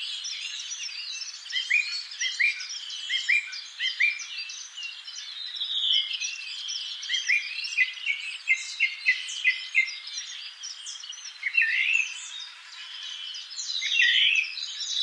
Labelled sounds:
Song Thrush (Turdus philomelos)
- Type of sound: song